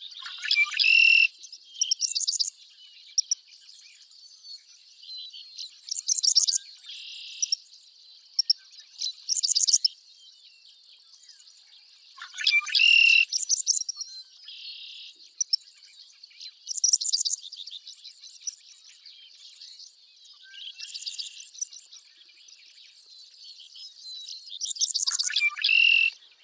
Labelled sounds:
Red-winged Blackbird (Agelaius phoeniceus)
- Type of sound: song